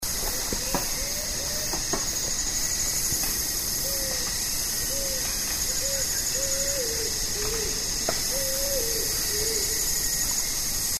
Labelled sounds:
Black-naped Fruit Dove (Ptilinopus melanospilus)
- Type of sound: song
- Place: Pulau Batudaka, Togian Islands, nr Unauna, Indonesia
- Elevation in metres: 80
- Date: 2011-06-22 10:00